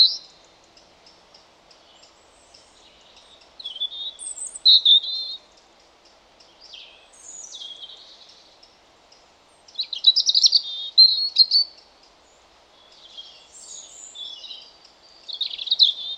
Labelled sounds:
European Robin (Erithacus rubecula)
- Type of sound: song